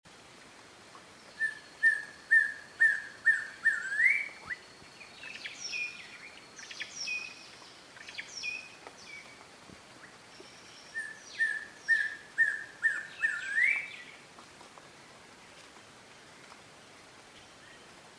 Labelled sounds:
Watkins's Antpitta (Grallaria watkinsi)
- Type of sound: song
- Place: Carretera Nueva Fátima - Portachuelo, Sozoranga, Loja, Ecuador
- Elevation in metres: 1599
- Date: 2011-04-05 06:30